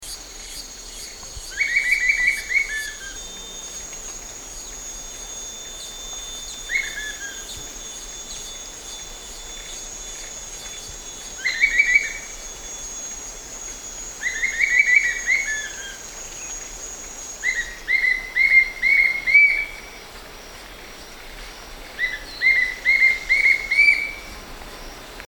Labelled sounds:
Bright-rumped Attila (Attila spadiceus)
- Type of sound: call, song
- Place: Bolpebra, Nicolas Suarez, Departamento de Pando, Bolivia
- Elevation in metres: 280
- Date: 2019-08-13 10:19
- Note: We used its own call/song to get it closer